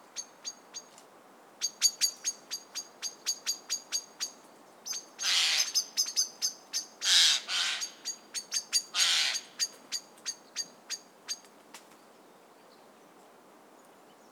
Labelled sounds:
Common Blackbird (Turdus merula)